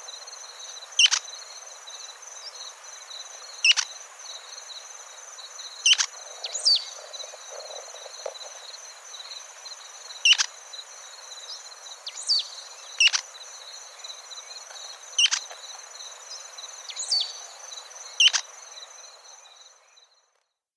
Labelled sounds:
Grey-backed Tachuri (Polystictus superciliaris)
- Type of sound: call